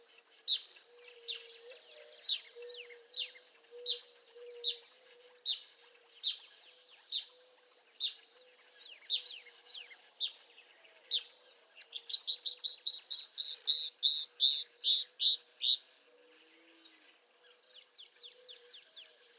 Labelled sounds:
Canyon Wren (Catherpes mexicanus)